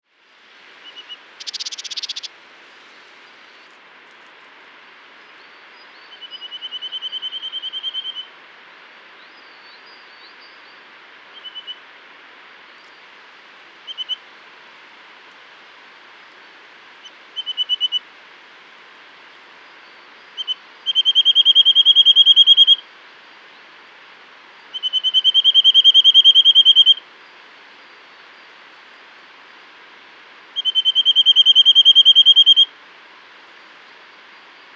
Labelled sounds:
Corsican Nuthatch (Sitta whiteheadi)
- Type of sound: song
- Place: Georges de la Restonica, Corsica, France
- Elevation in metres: 850
- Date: 2018-04-06 14:55